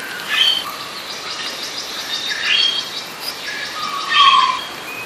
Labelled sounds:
Blue-headed Parrot (Pionus menstruus)
- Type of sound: song
- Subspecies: reichenowi
- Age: adult
- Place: Reserva Natural da Vale - Linhares, Espirito Santo, Brazil
- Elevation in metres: 70
- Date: 2019-10-19 6:49